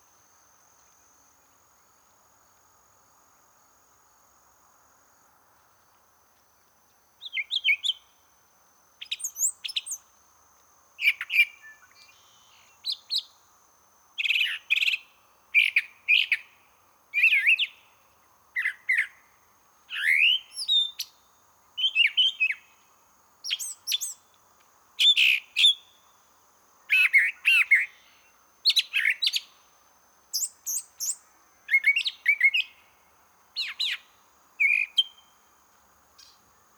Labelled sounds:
Brown Thrasher (Toxostoma rufum)
- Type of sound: song